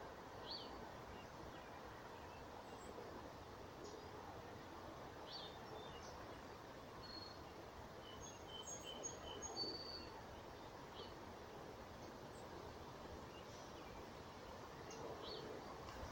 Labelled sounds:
Alder Flycatcher (Empidonax alnorum)
- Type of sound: call
- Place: Saint-Bruno-de-Montarville, La Vallée-du-Richelieu, Québec, Canada
- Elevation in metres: 30
- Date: 2019-07-26 06:55